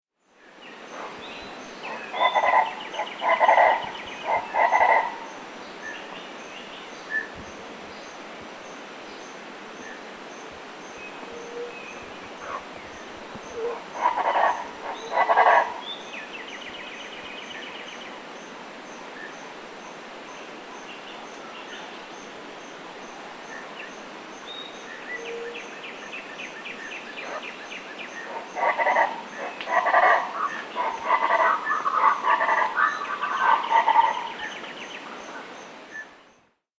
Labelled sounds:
Colombian Chachalaca (Ortalis columbiana)
- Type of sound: song
- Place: RNA El Paujil, Santander, Colombia
- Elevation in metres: 310
- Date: 2011-02-03 07:15